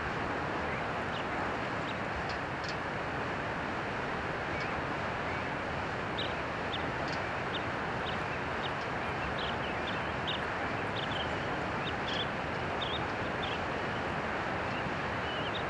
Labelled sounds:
Curlew Sandpiper (Calidris ferruginea)
- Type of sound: nocturnal flight call